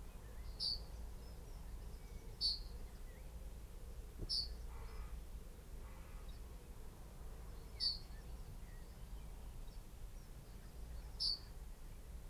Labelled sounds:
Yellowhammer (Emberiza citrinella)
- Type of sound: call